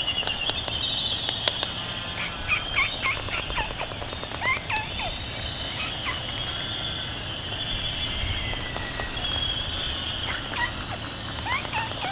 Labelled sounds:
Laysan Albatross (Phoebastria immutabilis)